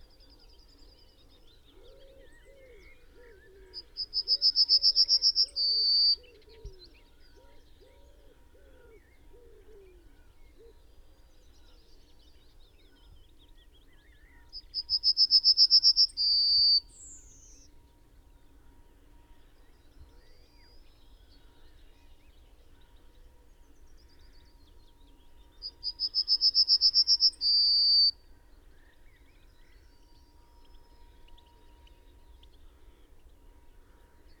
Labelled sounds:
Yellowhammer (Emberiza citrinella)
- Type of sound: song